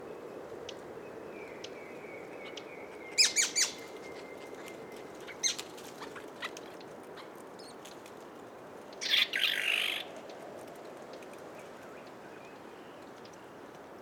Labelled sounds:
White-browed Babbler (Pomatostomus superciliosus)
- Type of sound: call, song
- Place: Gluepot, South Australia, Australia
- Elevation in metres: 80
- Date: 2021-09-19 08:30
- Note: A pair of White-Browed Babblers foraging from tree to tree for breakfast in mallee scrub. Their voices are clear, pitched above the soughing of the wind through sheoaks and gums